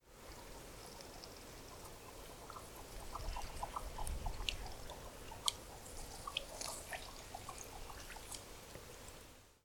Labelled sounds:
Jack Snipe (Lymnocryptes minimus)
- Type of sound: song
- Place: Skärjavan, Rönnholm, Nordmaling Municipality, Västerbottens län, Sweden
- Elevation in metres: 10
- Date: 2020-05-05 02:30